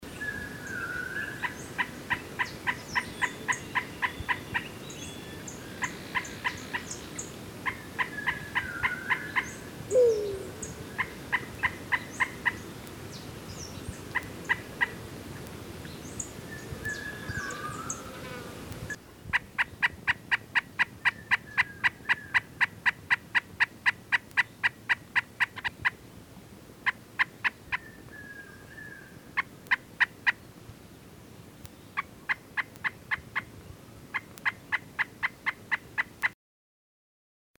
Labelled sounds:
Blackish Tapaculo (Scytalopus latrans)
- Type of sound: song
- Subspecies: subcinereus
- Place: Loja: between Utuana and Sozoranga, Ecuador
- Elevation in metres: 1750
- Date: 1991-02-06 16:35